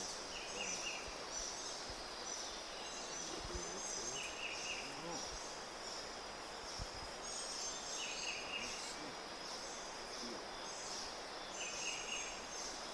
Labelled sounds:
Green Shrike-Vireo (Vireolanius pulchellus)
- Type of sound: song
- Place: TCU Research Station, Costa Rica
- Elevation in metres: 600
- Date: 2011-05-20 06:30